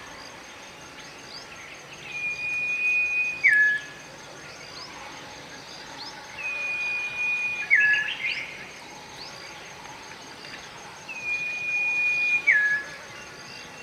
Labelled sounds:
Common Iora (Aegithina tiphia)
- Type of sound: song